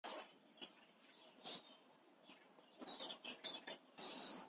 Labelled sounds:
Ryukyu Minivet (Pericrocotus tegimae)
- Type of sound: call
- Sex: male
- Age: adult
- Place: Shanghai, Shang Hai Shi, China
- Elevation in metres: 30
- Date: 2020-11-23 10:41